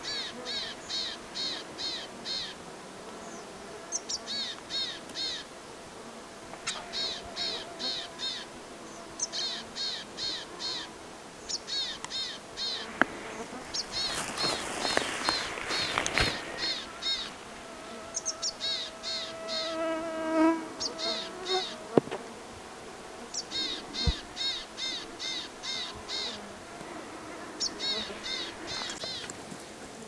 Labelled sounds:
Grey-headed Chickadee (Poecile cinctus)
- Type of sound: call